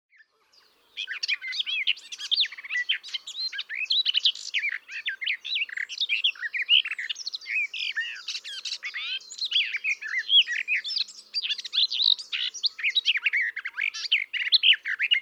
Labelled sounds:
Garden Warbler (Sylvia borin)
- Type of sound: song
- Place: Mechels Broek, Mechelen, Antwerpen, Belgium
- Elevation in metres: 0
- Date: 2020-04-26 07:00